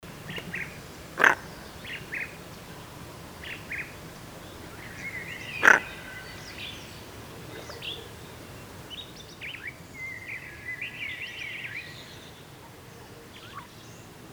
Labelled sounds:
Common Merganser (Mergus merganser)
- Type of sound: call
- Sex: female
- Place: Józefów, Otwock County, Masovian Voivodeship, Poland
- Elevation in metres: 80
- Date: 2013-04-20 19:00
- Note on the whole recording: Probably because of longer observation the female in the need calling for male